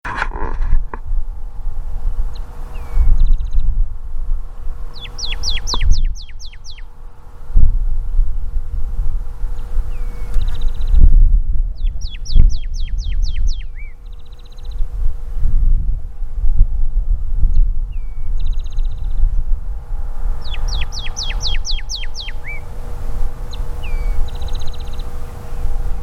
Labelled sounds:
Pyrrhuloxia (Cardinalis sinuatus)
- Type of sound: song
- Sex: male
- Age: adult
- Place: Tucson, Pima County, Arizona, United States
- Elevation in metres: 700
- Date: 2020-04-26 09:00
- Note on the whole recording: Floodplain with many mesquite trees all small 10'. Weedy open space. Bird singing from the top of a mesquite tree